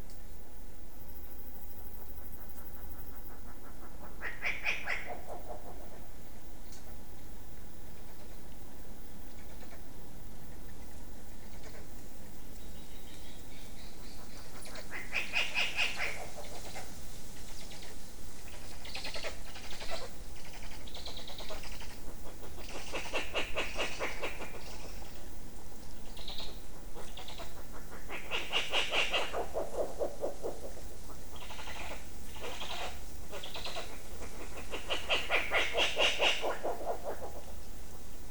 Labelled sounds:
Rufous-legged Owl (Strix rufipes)